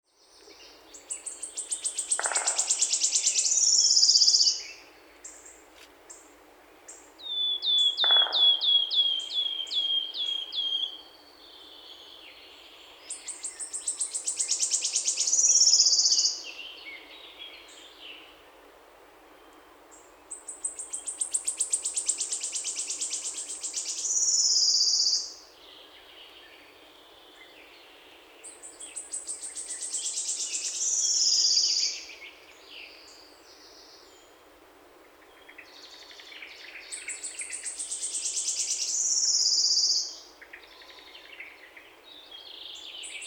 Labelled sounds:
Wood Warbler (Phylloscopus sibilatrix)
- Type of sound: song
- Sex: male
- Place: Gmina Lipowiec Kościelny (near Lewiczyn), Mława County, Masovian Voivodeship, Poland
- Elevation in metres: 180
- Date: 2014-05-08 06:30